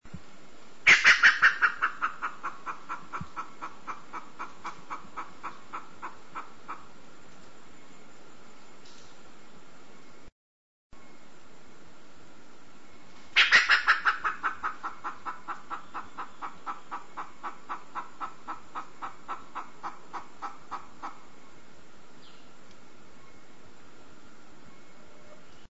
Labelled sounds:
Malayan Peacock-Pheasant (Polyplectron malacense)
- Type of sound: call
- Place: Taman Negara, Pahang, Malaysia
- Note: Swamp Loop, at 7 meters distance only